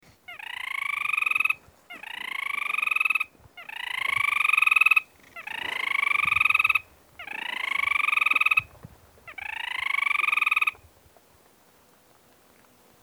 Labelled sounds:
Pale-bellied Tapaculo (Scytalopus griseicollis)
- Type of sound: song
- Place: Chingaza NP, Colombia
- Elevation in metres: 3500
- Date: 2014-03-02 09:00